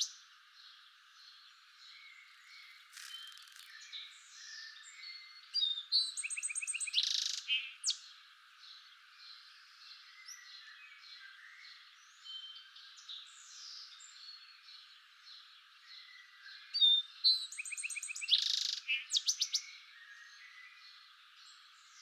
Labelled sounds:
Song Sparrow (Melospiza melodia)
- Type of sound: song